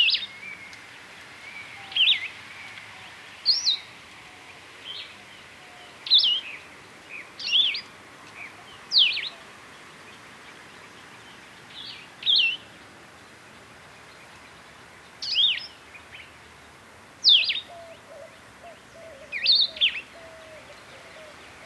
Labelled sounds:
Blue-headed Vireo (Vireo solitarius)